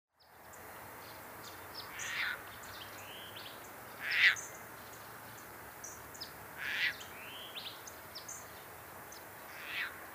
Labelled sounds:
Caspian Tern (Hydroprogne caspia)
- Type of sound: flight call
- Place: Estero Llano Grande SP, Weslaco, Hidalgo County, Texas, United States
- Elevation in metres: 20
- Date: 2017-12-14 08:35